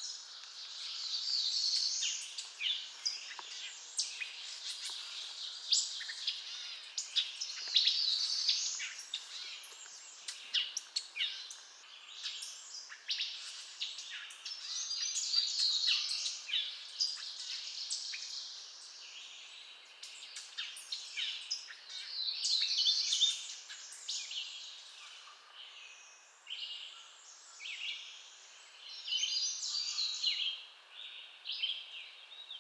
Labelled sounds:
White-eyed Vireo (Vireo griseus)
- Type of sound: song